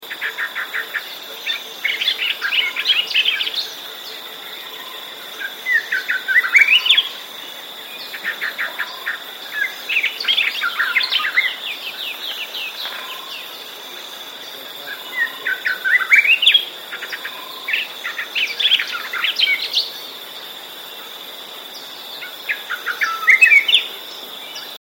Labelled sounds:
Little Greenbul (Eurillas virens)
- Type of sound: song
- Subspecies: virens
- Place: Bwindi-Impenetrable National Park, Buhoma, Uganda
- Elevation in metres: 1500
- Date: 2014-01-23